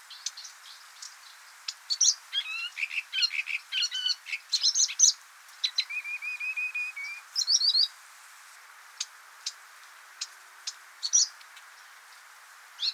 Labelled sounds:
Moustached Warbler (Acrocephalus melanopogon)
- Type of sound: song